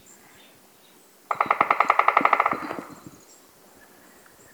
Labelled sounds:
American Three-toed Woodpecker (Picoides dorsalis)
- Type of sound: drumming
- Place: Clover Flats Campground, Yakima County, Washington, United States
- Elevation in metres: 1900
- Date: 2018-10-21 07:30
- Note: Given the amount of bark scaling in the area this must have been the birds territory. Bird was drumming just off the edge of a meadow in an evergreen forest